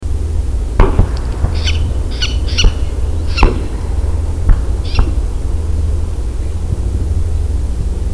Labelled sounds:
Wilson's Snipe (Gallinago delicata)
- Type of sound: call
- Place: Wood Buffalo (near Fort McMurray), Division No. 16, Alberta, Canada
- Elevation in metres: 260
- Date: 2013-06-19 23:00